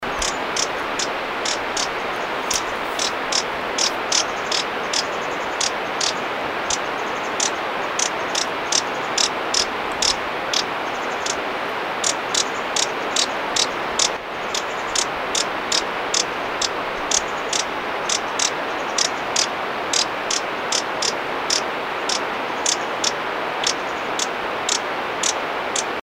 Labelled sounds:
Hume's Bush Warbler (Horornis brunnescens)
- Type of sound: call
- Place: Trongsa, Trongsa, Bhutan
- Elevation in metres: 2200
- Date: 2012-11-14 11:30
- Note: A pair seen here on a bushy slope between the hotel and the Dzong. After playback of XC115196. Filtered for river noise